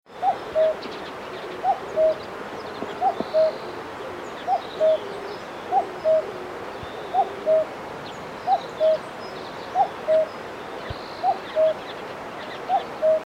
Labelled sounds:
Common Cuckoo (Cuculus canorus)
- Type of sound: song
- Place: China Liuyu, near Houma, Shanxi Province, China
- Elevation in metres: 400
- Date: 2006-05-29 10:00